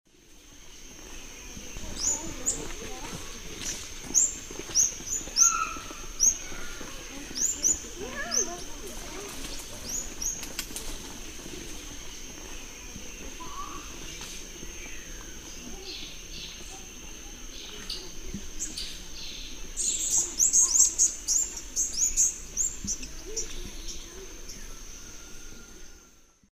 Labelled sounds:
Orange-fronted Plushcrown (Metopothrix aurantiaca)
- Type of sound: call, calls
- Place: Napo: Archidona, Ecuador
- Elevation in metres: 600